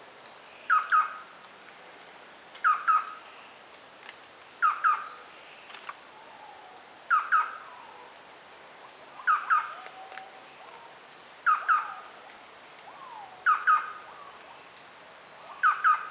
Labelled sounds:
Orange-breasted Trogon (Harpactes oreskios)
- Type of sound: call